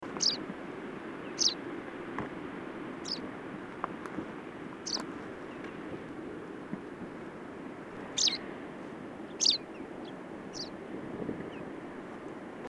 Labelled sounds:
Tawny Pipit (Anthus campestris)
- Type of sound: call
- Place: Khawr Dhurf, Oman
- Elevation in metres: 0
- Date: 2010-02-04 17:10
- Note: Bird not seen very well